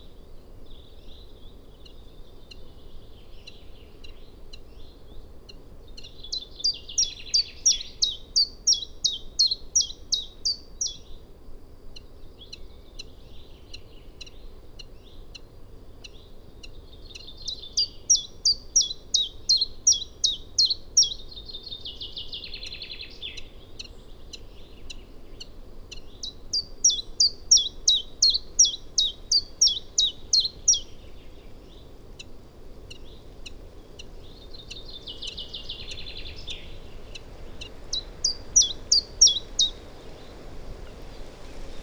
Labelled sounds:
Common Chiffchaff (Phylloscopus collybita)
- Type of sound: call, song
- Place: Brüggen Friedhof (near Brüggen), Düsseldorf, Nordrhein-Westfalen, Germany
- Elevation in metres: 60
- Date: 2023-05-19 10:30